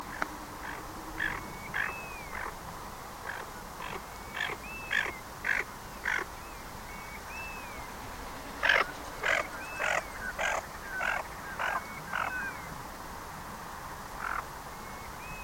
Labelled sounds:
Tufted Duck (Aythya fuligula)
- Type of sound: flight call
- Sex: male, uncertain
- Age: adult
- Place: Slettnes wetland, Karlsøy, Troms, Norway
- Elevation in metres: 20
- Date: 2019-05-19 06:00
- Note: Wetland area